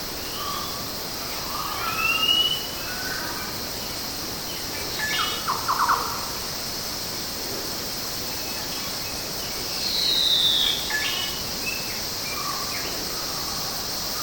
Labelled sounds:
Northern Scrub Robin (Drymodes superciliaris)
- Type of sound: call
- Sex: female, male
- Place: Iron Range NP, Queensland, Australia
- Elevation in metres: 40
- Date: 2021-01-17 09:30
- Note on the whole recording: Wary and skulking